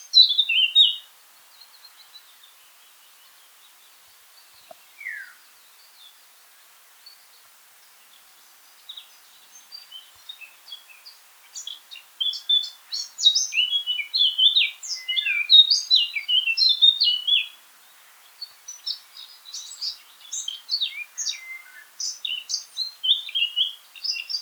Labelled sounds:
Eurasian Blackcap (Sylvia atricapilla)
- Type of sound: song